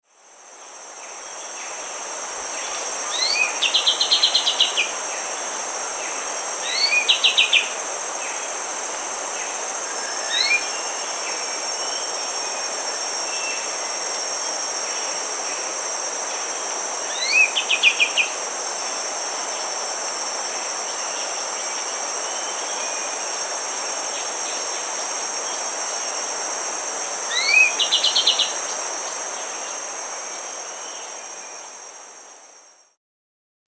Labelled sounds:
Lesser Green Leafbird (Chloropsis cyanopogon)
- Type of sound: song
- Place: SAFE project, Sabah, Borneo, Malaysia
- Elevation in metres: 400